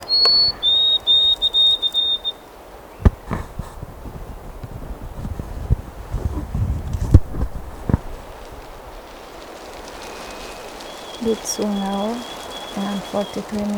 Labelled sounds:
White-throated Sparrow (Zonotrichia albicollis)
- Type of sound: song
- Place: Tumbler Ridge (near Tomslake), Peace River, British Columbia, Canada
- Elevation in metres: 1100
- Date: 2016-05-13 13:43